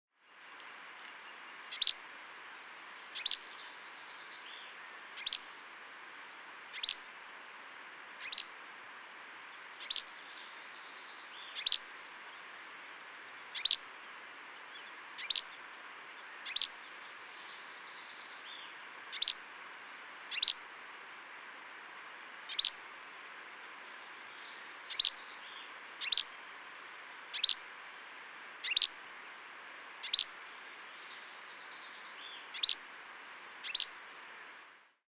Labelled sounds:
Tufted Tit-Tyrant (Anairetes parulus)
- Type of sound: song
- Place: El Yeso road (lower part), Región Metropolitana, Chile
- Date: 2018-11-30 06:30